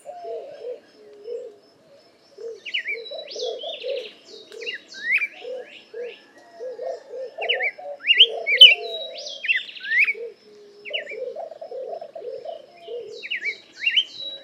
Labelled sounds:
Russet-crowned Motmot (Momotus mexicanus)